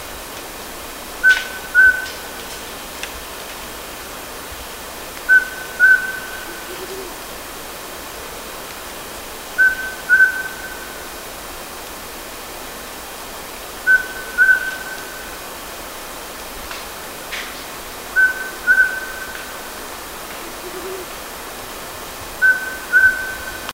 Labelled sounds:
Mountain Scops Owl (Otus spilocephalus)
- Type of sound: song